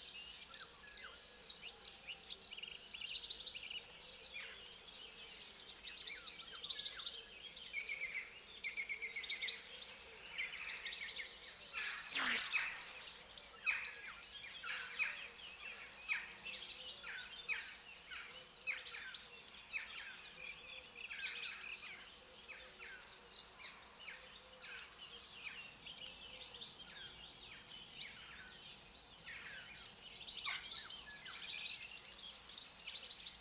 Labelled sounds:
Common Swift (Apus apus)
- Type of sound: flight call